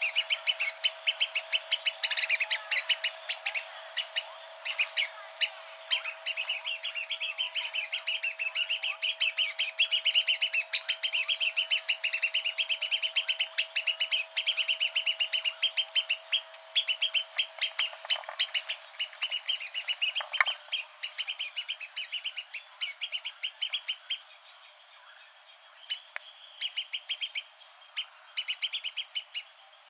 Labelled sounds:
Scaly-breasted Honeyeater (Lichmera squamata)
- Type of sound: call
- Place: Tanimbar Islands: Site 1 Yamdena, Maluku, Indonesia
- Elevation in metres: 40
- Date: 2012-08-18 17:00
- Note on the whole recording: chattering notes